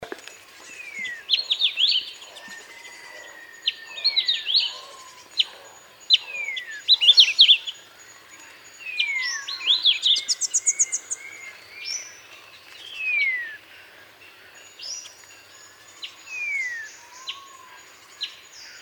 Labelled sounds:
Dusky-capped Greenlet (Pachysylvia hypoxantha)
- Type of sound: song
- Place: Serra dos Carajás. Grota Funda road, Brazil
- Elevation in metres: 240
- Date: 2005-10-29 06:25
- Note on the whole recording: terra firme forest - in emergent - same bird(s) as in XC345445